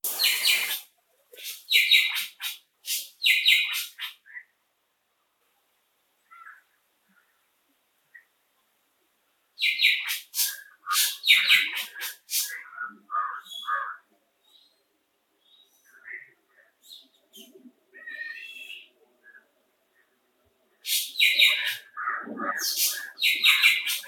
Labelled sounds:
Greater Racket-tailed Drongo (Dicrurus paradiseus)
- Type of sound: alarm call
- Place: Naduvannur Bus Stand (near Naduvannur), Kozhikode, Kerala, India
- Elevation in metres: 20
- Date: 2019-04-15 01:30